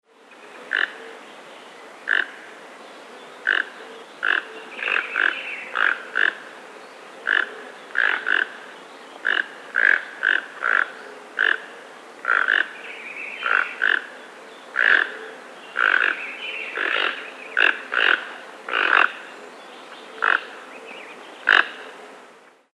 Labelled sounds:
Toco Toucan (Ramphastos toco)
- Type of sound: call
- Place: Acambuco, Tartagal, Salta, Argentina
- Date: 2005-07-10